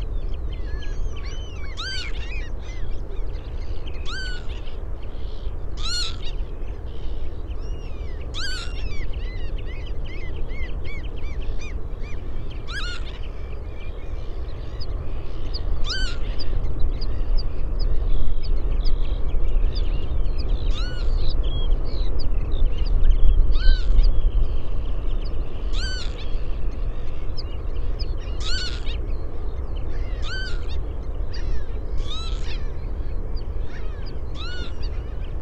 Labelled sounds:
Northern Lapwing (Vanellus vanellus)
- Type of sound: flight call